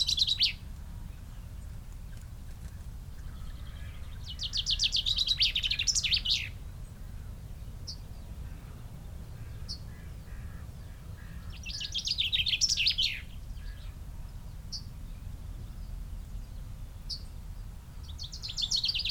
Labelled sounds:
Common Chaffinch (Fringilla coelebs)
- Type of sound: song